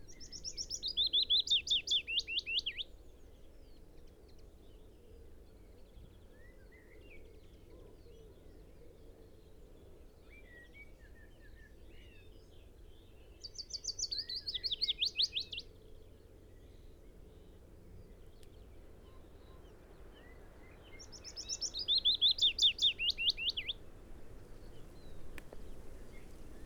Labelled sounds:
Willow Warbler (Phylloscopus trochilus)
- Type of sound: song